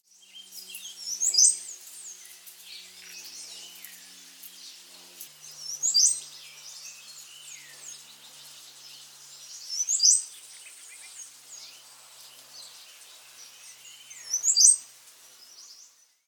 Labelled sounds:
Cabanis's Wren (Cantorchilus modestus)
- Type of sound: song
- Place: Ujarras, Cartago, Costa Rica
- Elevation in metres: 1000
- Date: 2019-07-14 10:00